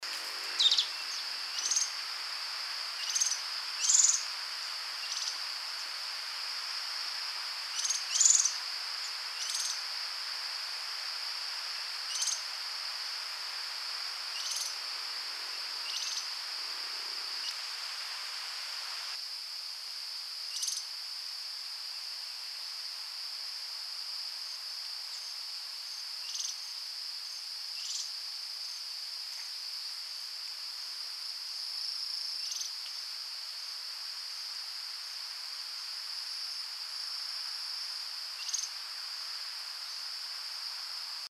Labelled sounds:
Everett's White-eye (Zosterops everetti)
- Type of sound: call
- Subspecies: everetti
- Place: Nug-As Forest, Alcoy, Cebu, Central Visayas, Philippines
- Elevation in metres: 750
- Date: 2020-02-29 06:05